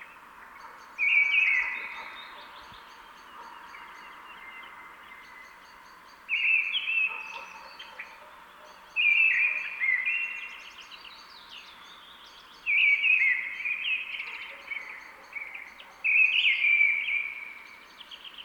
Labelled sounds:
Mistle Thrush (Turdus viscivorus)
- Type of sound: song